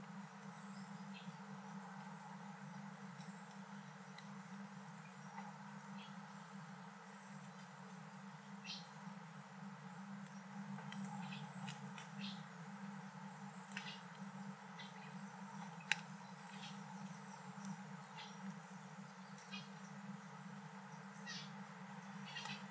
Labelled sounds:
Eurasian Tree Sparrow (Passer montanus)
- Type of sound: alarm call, call
- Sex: male, uncertain
- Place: Bobingen / Schwettinger -in Bayern, Germany
- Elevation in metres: 516
- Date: 2021-07-27